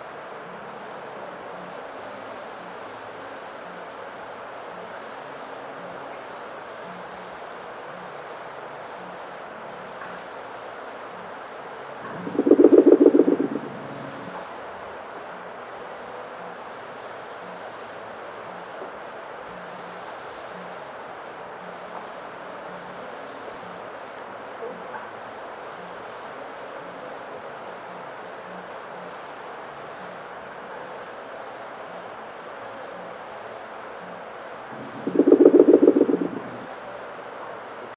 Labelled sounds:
Tawny-browed Owl (Pulsatrix koeniswaldiana)
- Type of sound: song